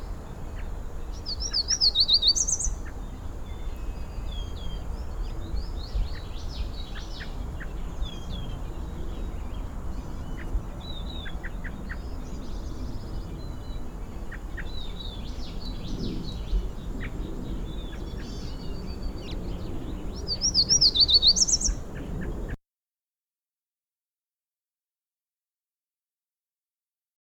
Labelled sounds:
American Yellow Warbler (Setophaga aestiva)
- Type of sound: song